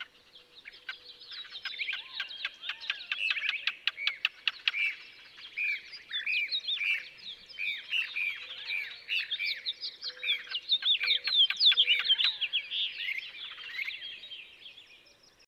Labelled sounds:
Cactus Wren (Campylorhynchus brunneicapillus)
- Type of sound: call